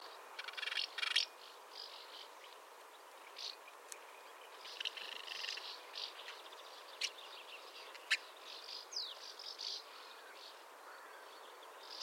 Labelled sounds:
Common House Martin (Delichon urbicum)
- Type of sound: flight call, song
- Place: Parco Naturale Regionale della Lessinia, Verona, Veneto, Italy
- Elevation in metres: 1500
- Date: 2013-05-12 07:00